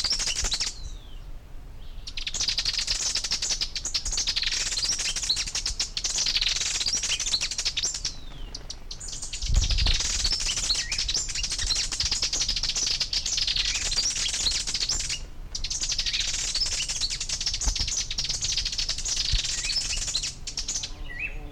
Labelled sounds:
Superciliaried Hemispingus (Thlypopsis superciliaris)